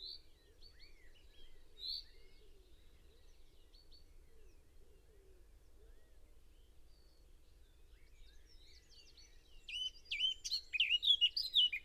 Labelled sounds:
Eurasian Blackcap (Sylvia atricapilla)
- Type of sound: song